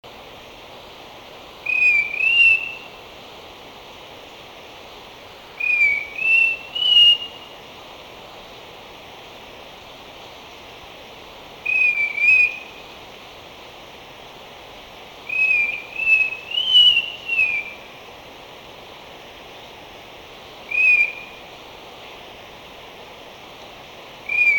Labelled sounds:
Long-billed Thrush (Zoothera monticola)
- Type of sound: song
- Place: N. Leikul, Dima Hasao, Assam, India
- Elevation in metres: 800
- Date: 2002-01-07 11:45